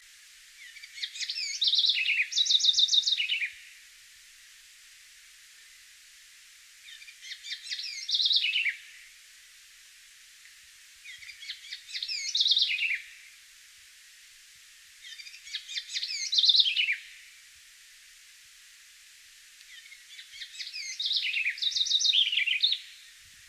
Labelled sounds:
House Wren (Troglodytes aedon)
- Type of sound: song
- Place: Bosque Unchog, Huánuco, Peru
- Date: 2008-07-29 07:00
- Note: ID certainty 100%. (Archiv. tape 533 side A track 90 seq. A)